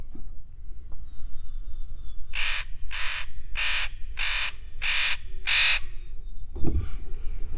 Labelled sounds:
Spotted Nutcracker (Nucifraga caryocatactes)
- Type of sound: call
- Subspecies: macrorhynchos
- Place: Bogdain Khid, Bayanzu'rx, Ulaanbaatar, Mongolia
- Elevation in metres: 1900
- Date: 2023-05-22 06:44